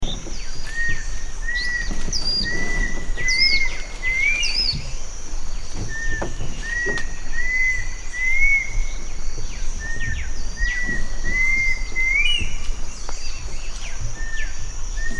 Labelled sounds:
Cinnamon Attila (Attila cinnamomeus)
- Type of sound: song
- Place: Rio Juinão, Fontanilhas, Juína, Mato Grosso, Brazil
- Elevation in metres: 260
- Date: 2012-01-16 07:30